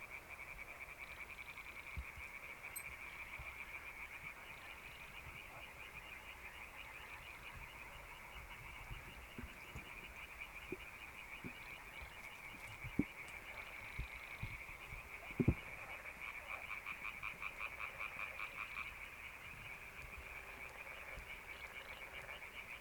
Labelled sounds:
Baillon's Crake (Zapornia pusilla)
- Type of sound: song